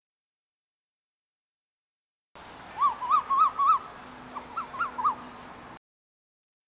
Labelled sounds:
Asian Koel (Eudynamys scolopaceus)
- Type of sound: call
- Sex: male
- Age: adult
- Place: eBird hotspot: Rot Fai Park (Wachira Benchatat Park), Thailand
- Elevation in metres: 0
- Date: 2022-04-01 15:30
- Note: Recorded with my ZOOM H5 Handy Recorder. High pas filter applied in Audacity Two males in the same tree, only one of them calling